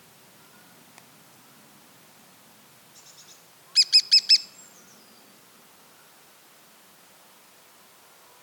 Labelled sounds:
Lesser Spotted Woodpecker (Dryobates minor)
- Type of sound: call
- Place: De Zoom - Kalmthoutse Heide (near Kalmthout), Antwerpen, Vlaanderen, Belgium
- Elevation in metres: 20
- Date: 2019-09-14 00:00